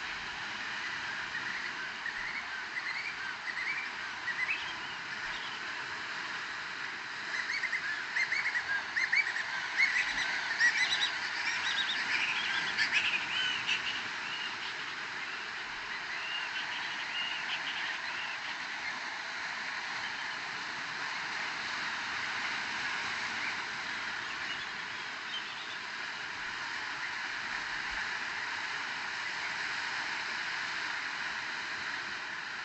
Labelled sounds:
Barolo Shearwater (Puffinus baroli)